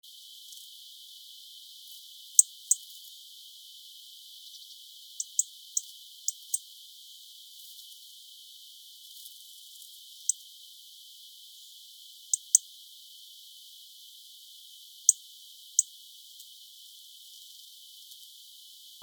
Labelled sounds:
European Robin (Erithacus rubecula)
- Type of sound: alarm call
- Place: Elbrusskiy rayon, Kabardino-Balkarskaya Republits, Russian Federation
- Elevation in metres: 1500
- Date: 2016-10-13 08:00